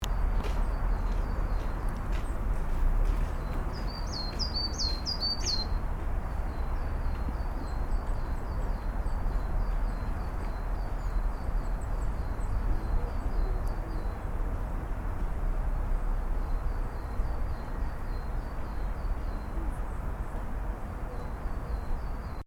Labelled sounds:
Coal Tit (Periparus ater)
- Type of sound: song
- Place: Daegu, Daegu, South Korea
- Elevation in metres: 140
- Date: 2014-05-10 09:30